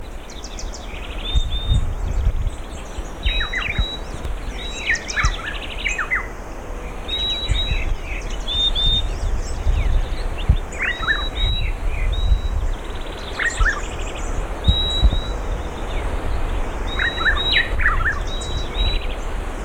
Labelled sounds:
Trinidad Euphonia (Euphonia trinitatis)
- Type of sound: call
- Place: Serrania de San Luis, Falcon, Venezuela
- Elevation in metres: 1000
- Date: 1995-05-01 06:45
- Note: ID certainty 100%. (Archiv. tape 17 side A track 57 seq. A)